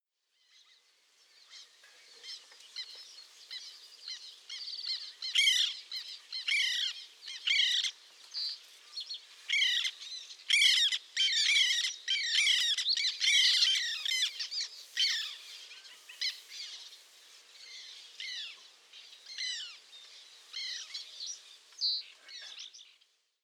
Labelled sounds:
Black Tern (Chlidonias niger)
- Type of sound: call, flight call
- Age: adult
- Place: Lexmond, Vijfheerenlanden, Utrecht, Netherlands
- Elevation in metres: 0
- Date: 2021-06-01 08:34
- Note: Recorded in a breeding colony which included a pair of White-winged Tern. At some moments the white-wingeds are audible as well